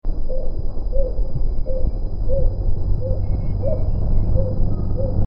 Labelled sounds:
Narina Trogon (Apaloderma narina)
- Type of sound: call
- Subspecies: narina
- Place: Magoebaskloof, South Africa
- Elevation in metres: 1200
- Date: 2009-12-22 9:51